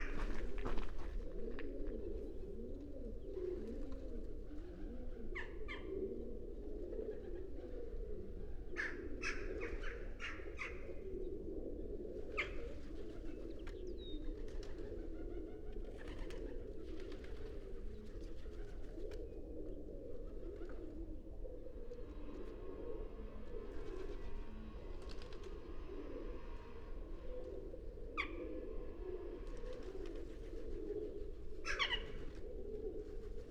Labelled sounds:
Western Jackdaw (Coloeus monedula)
- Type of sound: call
- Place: La Moraña (near Madrigal de las Altas Torres), Ávila, Castile and León, Spain
- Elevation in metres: 800
- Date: 2022-02-21 11:00
- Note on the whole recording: Several birds in a ruined convent. Background: domestic pigeons. Same birds as the recording XC703712